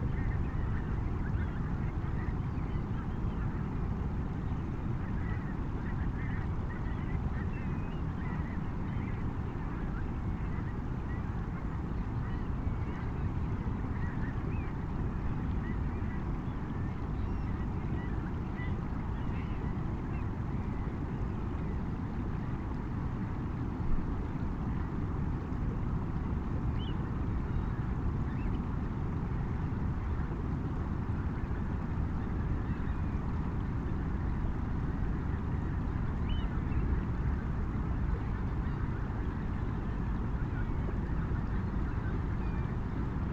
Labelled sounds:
Pink-footed Goose (Anser brachyrhynchus)